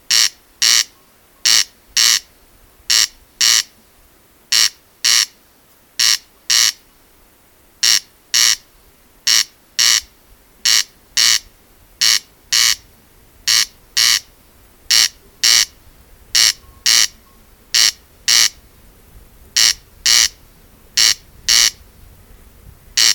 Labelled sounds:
Corn Crake (Crex crex)
- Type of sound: song